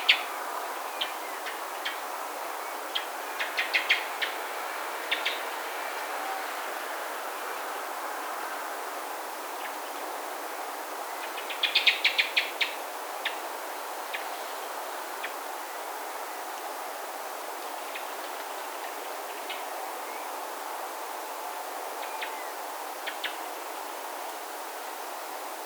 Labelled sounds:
Song Thrush (Turdus philomelos)
- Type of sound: alarm call